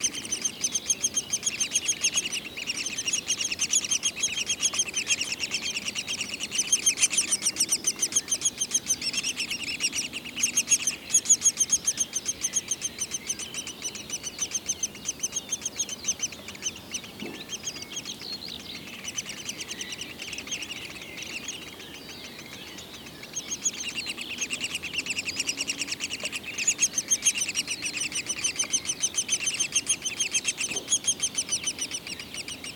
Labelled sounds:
Lesser Spotted Woodpecker (Dryobates minor)
- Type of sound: begging call
- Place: Kalmthout, Antwerpen, Vlaanderen, Belgium
- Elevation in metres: 20
- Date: 2020-05-20 00:00